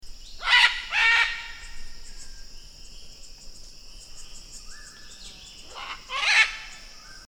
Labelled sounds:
Red-and-green Macaw (Ara chloropterus)
- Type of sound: song
- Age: adult
- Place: Saracá Taquera National Forest, State of Pará, Brazil
- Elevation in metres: 170
- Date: 2020-12-02 09:30